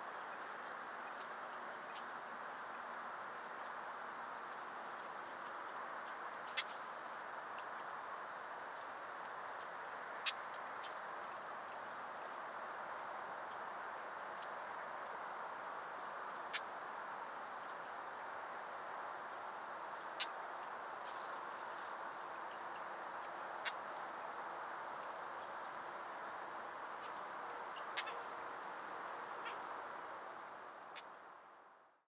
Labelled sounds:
Wren-like Rushbird (Phleocryptes melanops)
- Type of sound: call